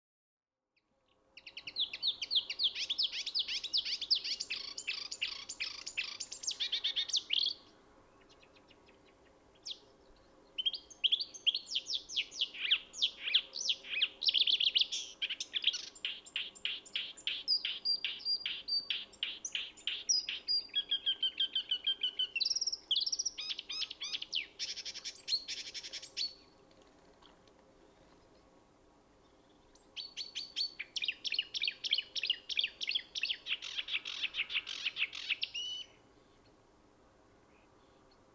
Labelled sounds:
Marsh Warbler (Acrocephalus palustris)
- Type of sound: song
- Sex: male
- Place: Stange, Hedmark, Norway
- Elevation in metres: 150
- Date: 2014-06-08 23:45